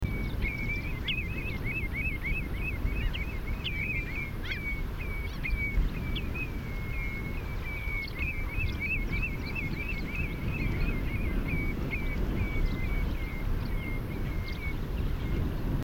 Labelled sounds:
Common Redshank (Tringa totanus)
- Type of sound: Call
- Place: Fågelsundet, Uppland, Sweden
- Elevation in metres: 0
- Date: 1992-05-03 10:00